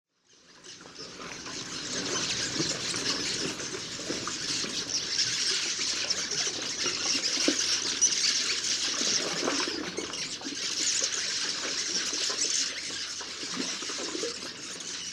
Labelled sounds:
Mossy-nest Swiftlet (Aerodramus salangana)
- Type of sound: call, song
- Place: Kinabatangan River, upstream from Sukau, Sabah, Malaysia
- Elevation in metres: 20
- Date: 2019-07-05 11:00
- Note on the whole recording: A small group of birds on the rocky wall of the river, close to the water. Recorded from the boat at a short distance